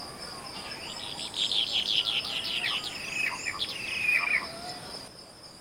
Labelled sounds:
White-crested Helmetshrike (Prionops plumatus)
- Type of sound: song
- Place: Kataba1 (near Kabadio), Bignona, Ziguinchor Region, Senegal
- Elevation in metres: 0
- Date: 2023-12-13 10:00